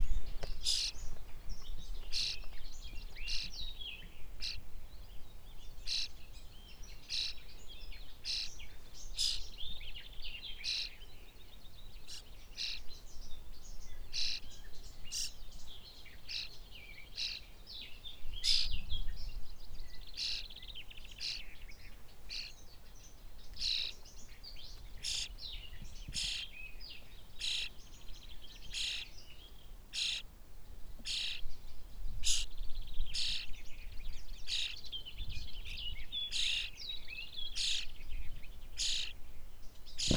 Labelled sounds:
Common Starling (Sturnus vulgaris)
- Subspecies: granti
- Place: Fojo, Corvo, Açores, Portugal
- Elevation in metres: 240
- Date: 2023-05-25 11:38